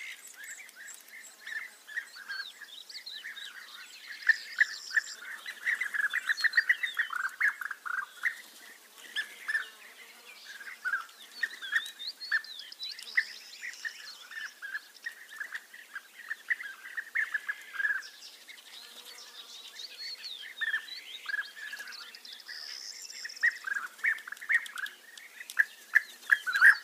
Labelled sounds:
European Bee-eater (Merops apiaster)